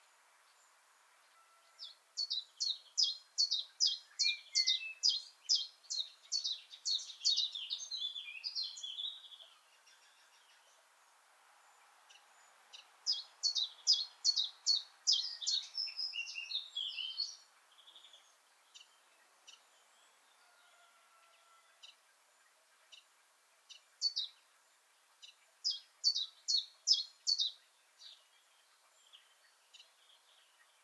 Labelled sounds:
Common Chiffchaff (Phylloscopus collybita)
- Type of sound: song
- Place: Ten Boer, Ten Boer, Groningen, Netherlands
- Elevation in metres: 0
- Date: 2016-07-18 06:16